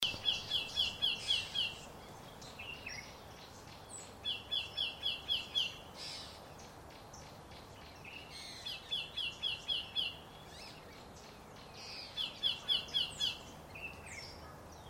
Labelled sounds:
Black-collared Apalis (Oreolais pulcher)
- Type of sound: song,call
- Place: Nairobi, Nairobi, Kenya
- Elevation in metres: 1700
- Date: 2013-01-06 11:00
- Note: Common in Nairobi protected forests and in gardens